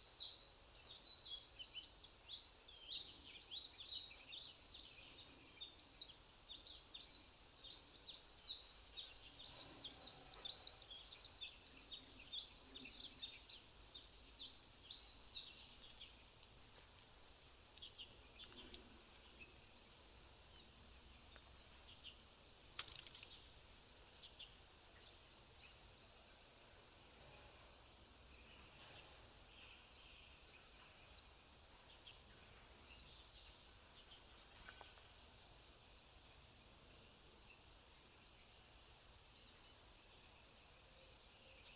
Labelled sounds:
Yellow-bellied Tit (Pardaliparus venustulus)